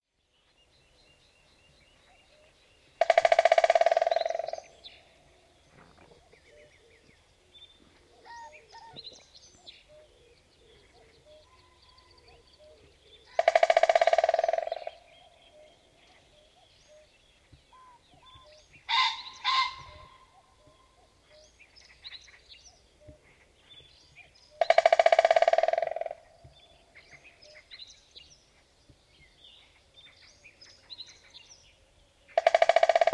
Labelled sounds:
White-backed Woodpecker (Dendrocopos leucotos)
- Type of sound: drumming
- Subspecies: leucotos
- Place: Muraviovka Park, Russian Federation
- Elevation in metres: 120
- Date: 2016-06-05 19:55